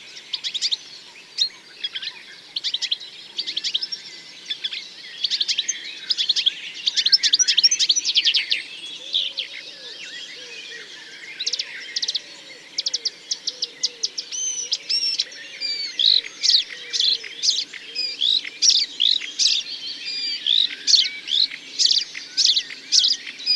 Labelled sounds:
Marsh Warbler (Acrocephalus palustris)
- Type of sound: song